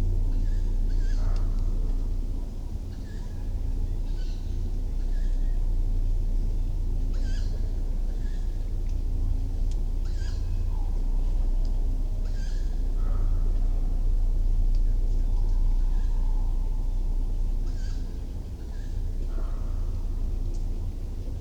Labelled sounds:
Tawny Owl (Strix aluco)